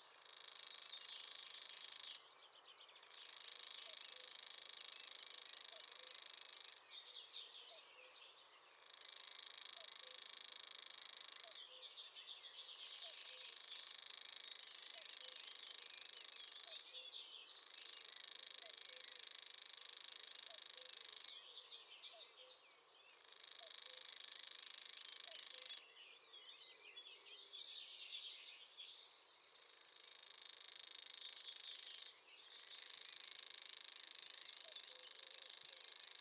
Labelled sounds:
Common Grasshopper Warbler (Locustella naevia)